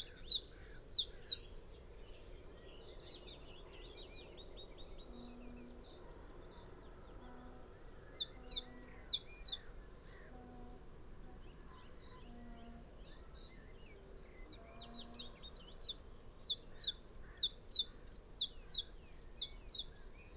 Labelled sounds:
Common Chiffchaff (Phylloscopus collybita)
- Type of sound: song